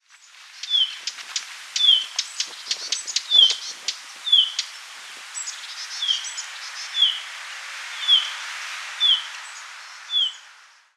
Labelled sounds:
Common Chaffinch (Fringilla coelebs)
- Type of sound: call
- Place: Sierra de Cádiz (near Grazalema), Cádiz, Andalucía, Spain
- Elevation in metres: 800
- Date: 2019-04-22 15:30